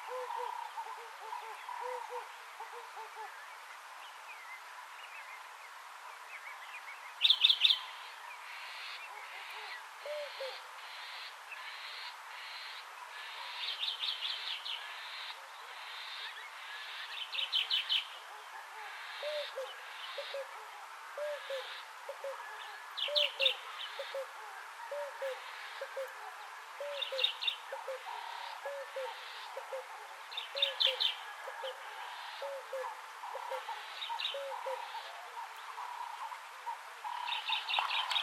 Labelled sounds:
Yellow-throated Bush Sparrow (Gymnoris superciliaris)
- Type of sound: song